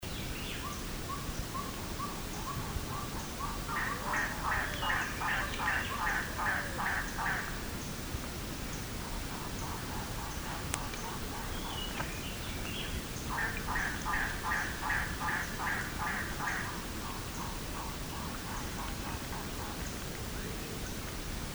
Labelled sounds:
Elegant Trogon (Trogon elegans)
- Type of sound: song
- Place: Rancho Cielito, Tamaulipas, Mexico
- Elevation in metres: 140
- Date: 1991-08-02